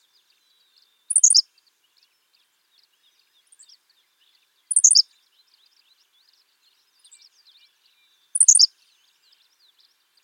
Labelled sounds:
Henslow's Sparrow (Centronyx henslowii)
- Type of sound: song